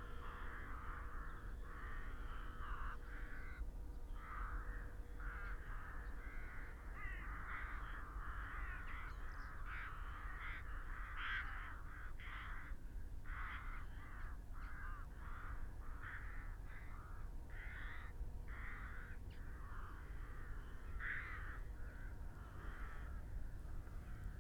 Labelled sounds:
Rook (Corvus frugilegus)